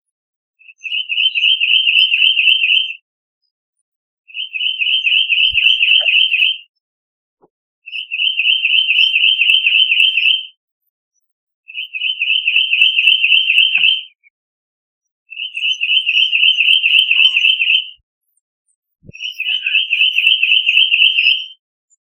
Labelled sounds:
Lemon-chested Greenlet (Hylophilus thoracicus)
- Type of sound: song
- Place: Ubatuba, Ubatuba, São Paulo, Brazil
- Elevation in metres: 10
- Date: 2015-02-06 07:38